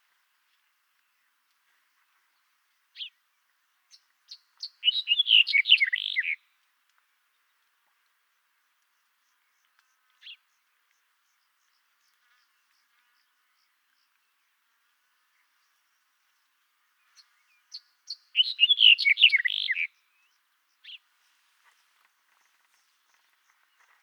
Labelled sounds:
Black-headed Bunting (Emberiza melanocephala)
- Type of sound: song